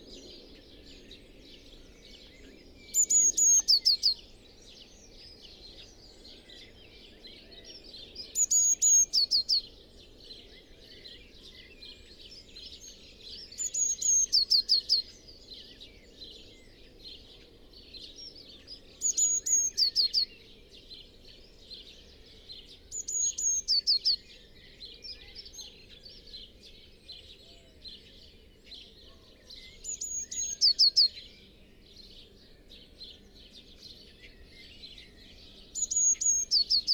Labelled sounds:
Eurasian Blue Tit (Cyanistes caeruleus)
- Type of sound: call